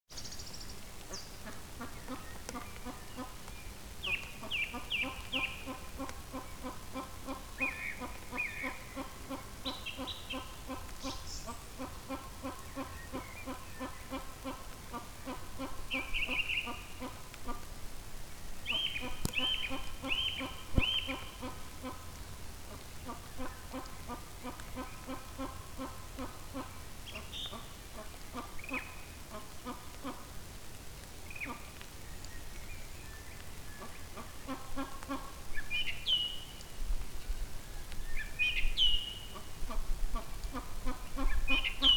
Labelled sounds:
Western Capercaillie (Tetrao urogallus)
- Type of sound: alarm call
- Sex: female
- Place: Eppenstein, Murtal, Steiermark, Austria
- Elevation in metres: 1300
- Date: 2020-04-26 05:30
- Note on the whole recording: A female on a lek, maybe alarmed by my presence